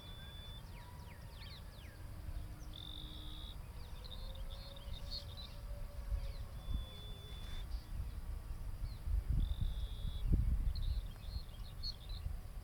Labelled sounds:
Ashy-crowned Sparrow-Lark (Eremopterix griseus)